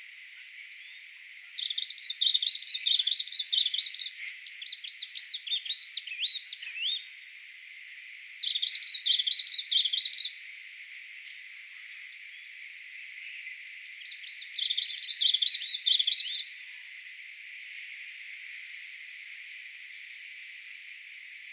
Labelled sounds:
Red-faced Crombec (Sylvietta whytii)
- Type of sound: alarm call, call, song
- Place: Hell's Gate (near Sulmac Village), Naivasha, Nakuru County, Kenya
- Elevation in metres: 1900
- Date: 2022-04-12 13:00